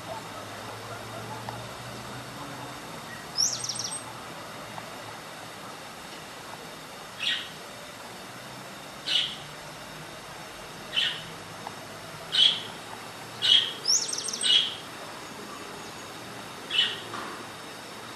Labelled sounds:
Shiny Cowbird (Molothrus bonariensis)
- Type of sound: song